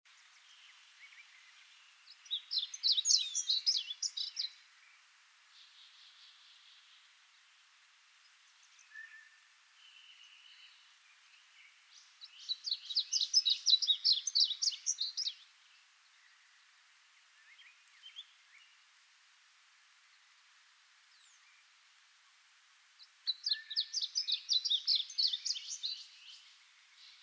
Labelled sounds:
Varied Bunting (Passerina versicolor)
- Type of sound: song
- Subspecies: dickeyae
- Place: Road to Santa Rosa at km 243 on Hwy 16, Sonora, Mexico
- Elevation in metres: 800
- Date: 2006-07-11 14:10
- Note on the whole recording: adult male